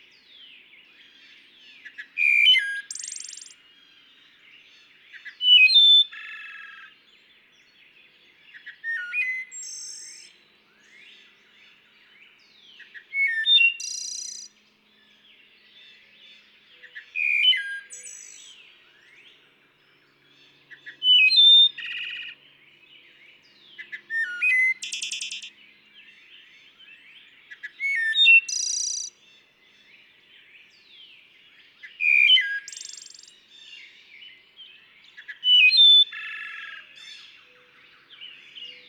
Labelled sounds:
Wood Thrush (Hylocichla mustelina)
- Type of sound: dawn song